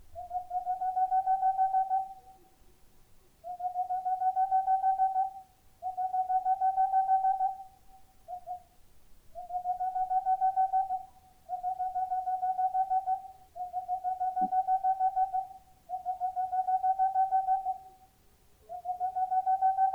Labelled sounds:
Boreal Owl (Aegolius funereus)
- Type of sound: song